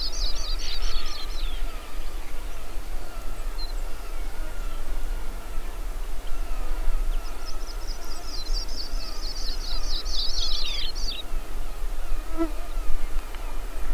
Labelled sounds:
Sprague's Pipit (Anthus spragueii)
- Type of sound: song